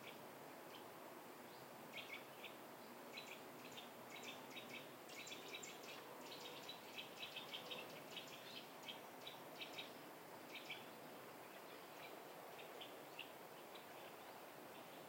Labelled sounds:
Fieldfare (Turdus pilaris)